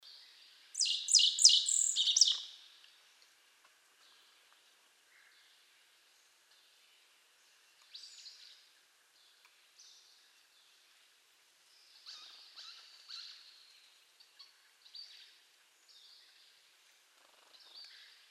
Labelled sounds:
Rusty Sparrow (Aimophila rufescens)
- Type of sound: song
- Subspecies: mcleodii
- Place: Rancho Santa Barbara, Sonora, Mexico
- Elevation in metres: 1200
- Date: 2018-05-13 05:28
- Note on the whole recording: long hiatus between first song and second after 0:47; RPB; same bird as two prior natural recordings as mystery bird; 3rd recording of this individual of three, the first two natural